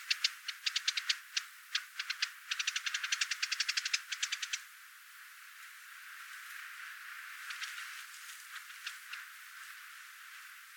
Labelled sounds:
Sardinian Warbler (Curruca melanocephala)
- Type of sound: alarm call